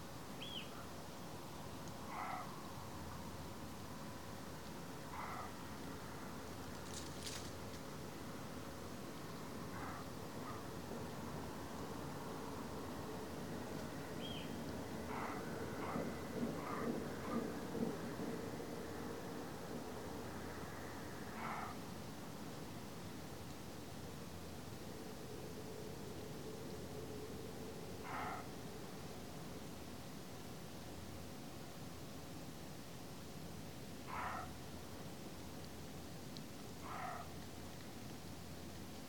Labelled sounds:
Eurasian Oystercatcher (Haematopus ostralegus)
- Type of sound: nocturnal flight call